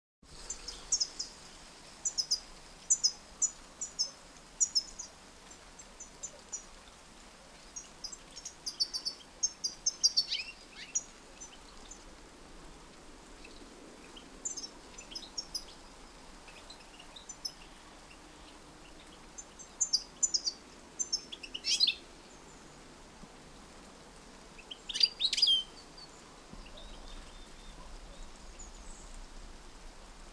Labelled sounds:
European Goldfinch (Carduelis carduelis)
- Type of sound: call, flight call
- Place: Gmina Dzierzgowo, Mława County, Masovian Voivodeship, Poland
- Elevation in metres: 140
- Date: 2018-11-01 08:30